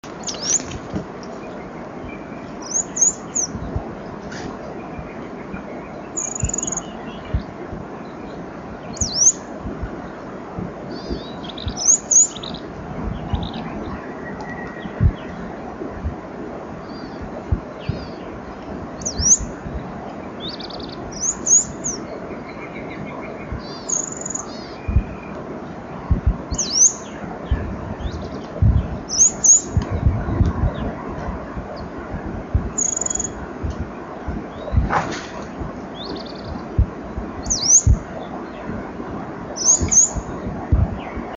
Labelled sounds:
Grey-winged Inca Finch (Incaspiza ortizi)
- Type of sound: song
- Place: Near Hacienda Limon, Peru
- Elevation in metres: 2000
- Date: 2006-06-01 06:30